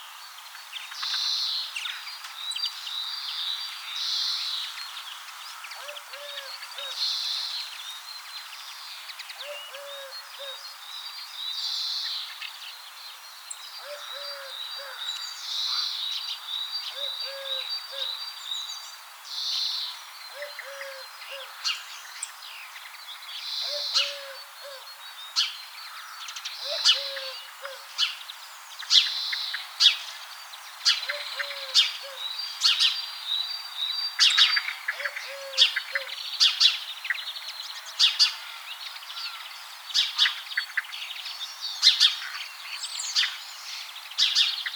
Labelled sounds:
European Greenfinch (Chloris chloris)
- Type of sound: call